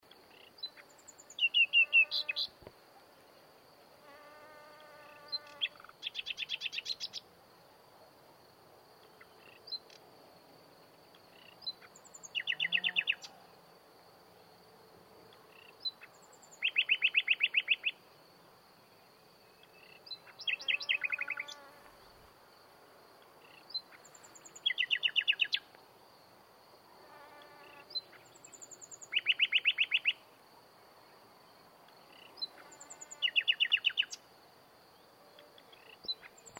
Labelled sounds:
Common Nightingale (Luscinia megarhynchos)
- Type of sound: song
- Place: Sierra de Béjar (near Béjar), Salamanca, Castilla y León, Spain
- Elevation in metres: 1000
- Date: 2021-05-12 19:30